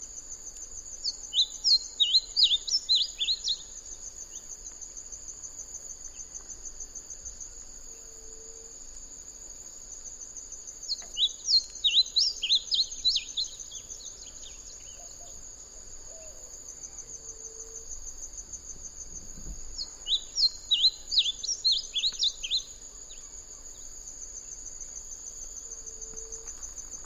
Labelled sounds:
Orange-breasted Bunting (Passerina leclancherii)
- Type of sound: song
- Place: San Pedro La Junta, Puebla, Mexico
- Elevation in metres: 1100
- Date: 2016-07-14 18:00
- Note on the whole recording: wildtronics mono amplified dr05 tripod Id 98% sure